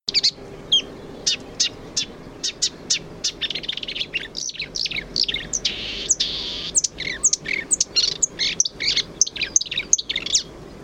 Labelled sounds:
Marsh Warbler (Acrocephalus palustris)
- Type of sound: song
- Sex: male
- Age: adult
- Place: Munkahusviken, Karlshamn, Karlshamn Municipality, Blekinge län, Sweden
- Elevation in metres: 0
- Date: 2021-06-14 07:20